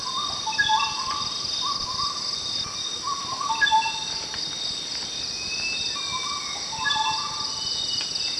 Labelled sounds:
Malayan Black Magpie (Platysmurus leucopterus)
- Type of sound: call
- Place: Peninsular Malaysia (near Simpang Pertang), Negeri Sembilan, Malaysia
- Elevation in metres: 90
- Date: 1984-08-08 07:10
- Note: One in upper storey of secondary forest along access road to Pasoh research station